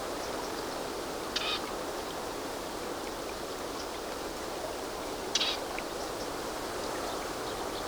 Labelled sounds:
Isabelline Shrike (Lanius isabellinus)
- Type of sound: call
- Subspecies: isabellinus
- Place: Horhoo, Chandmani, Govi-Altai, Mongolia
- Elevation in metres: 1500
- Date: 2022-08-26 07:30